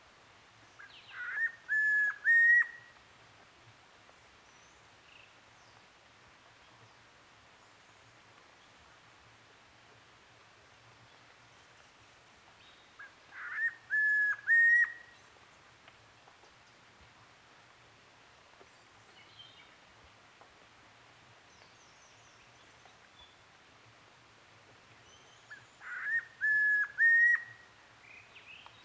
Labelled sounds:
Chestnut-crowned Antpitta (Grallaria ruficapilla)
- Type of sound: song
- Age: adult
- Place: Yanayacu Biological Research Station, Napo Province, Ecuador
- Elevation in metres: 2130
- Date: 2022-03-17 18:30
- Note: No modification to original recording besides some trimming. Bird was located approx. 2 m from driveway leading to Yanayacu Biological Research Station in scrubby vegetation. Bird remained well hidden. Weather was overcast